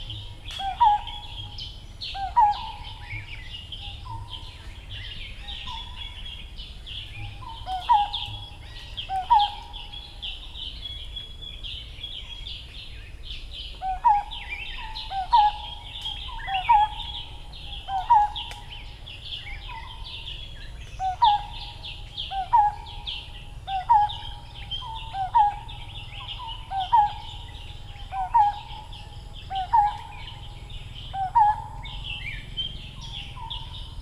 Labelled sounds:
Lineated Barbet (Psilopogon lineatus)
- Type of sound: song